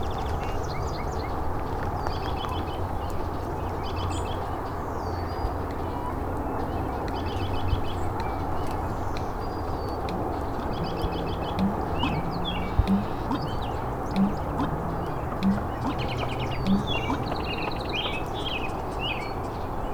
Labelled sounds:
American Bittern (Botaurus lentiginosus)
- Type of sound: song
- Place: Swan Lake, Victoria, British Columbia, Canada
- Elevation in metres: 50
- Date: 2013-03-25 21:45
- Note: Note the rhythmic clicking preceding the pumping. No sound filtering